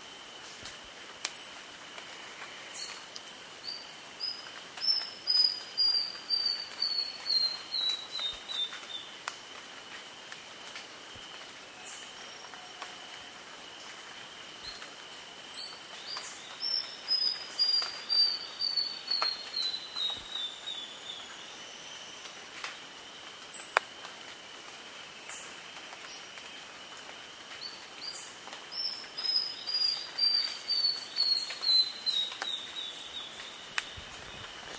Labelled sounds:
Cinnamon Neopipo (Neopipo cinnamomea)
- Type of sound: song